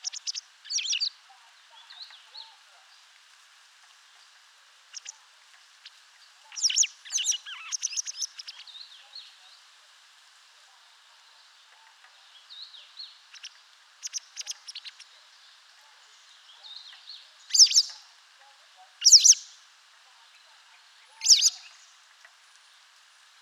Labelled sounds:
White Wagtail (Motacilla alba)